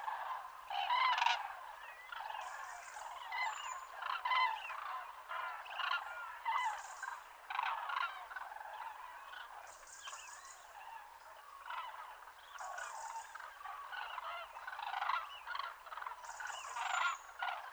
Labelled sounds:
Common Crane (Grus grus)
- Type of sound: call